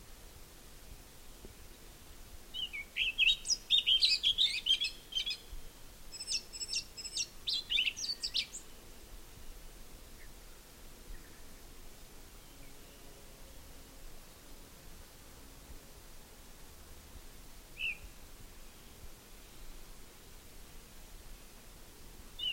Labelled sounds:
Yellow-legged Thrush (Turdus flavipes)
- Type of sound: song